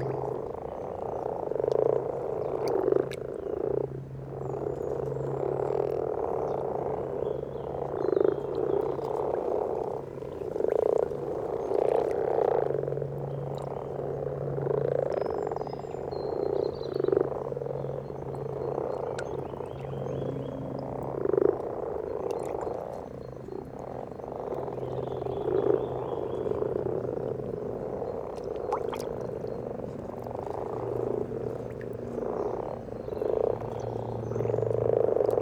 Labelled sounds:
Common Frog (Rana temporaria)
- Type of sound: advertisement call